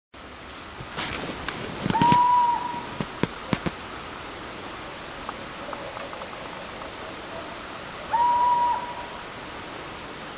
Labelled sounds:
Little Owl (Athene noctua)
- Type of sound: song
- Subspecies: indigena
- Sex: male
- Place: Toky, Pidvolochys'kyi district, Ternopil's'ka oblast, Ukraine
- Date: 2017-02-18 21:25
- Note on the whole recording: after a while, the male flew back in the same place that the previous record XC356048, but it can not be seen because it was dark